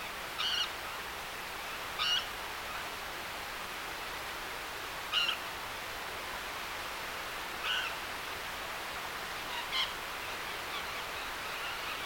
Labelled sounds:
Fuertes's Parrot (Hapalopsittaca fuertesi)
- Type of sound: flight call